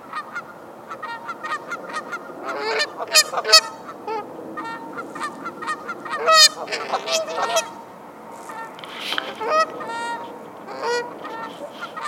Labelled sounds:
Canada Goose (Branta canadensis)
- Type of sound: call